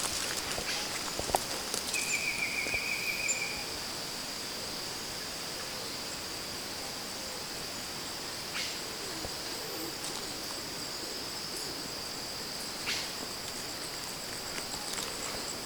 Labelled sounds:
Kai Cicadabird (Edolisoma dispar)
- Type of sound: call
- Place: Lakawahi area, southern peninsula, Romang Island, Indonesia
- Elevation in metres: 300
- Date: 2010-10-26 08:30
- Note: In mixed open secondary tropical forest and Eucalyptus woodland, to about 10-20 m tall "weck" or close to "chuk" single calls, - given 3 times. Compare with XC138342 from Babar Island